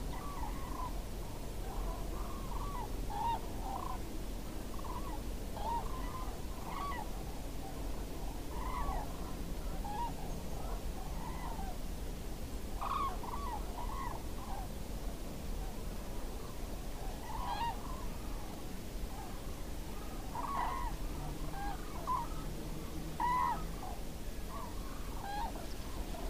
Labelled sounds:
Common Crane (Grus grus)
- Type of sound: flight call